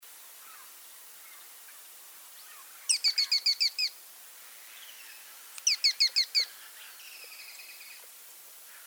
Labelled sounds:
Pearly-vented Tody-Tyrant (Hemitriccus margaritaceiventer)
- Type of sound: call
- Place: Agua Blanca, Santa Cruz, Bolivia
- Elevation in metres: 500
- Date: 2001-09-25 07:00
- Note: Natural vocalizations from two unseen birds in low-shrub chaco. Overcast and remarkably cool weather